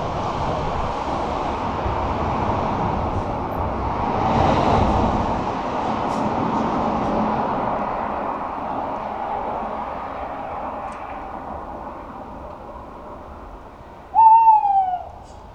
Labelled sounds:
Tawny Owl (Strix aluco)
- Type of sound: song